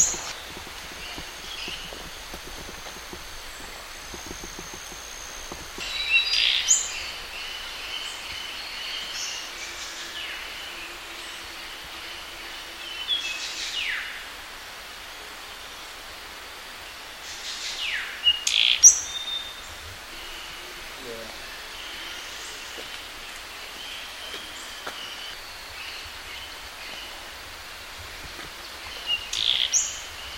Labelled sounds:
Maroon-backed Whistler (Coracornis raveni)
- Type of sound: call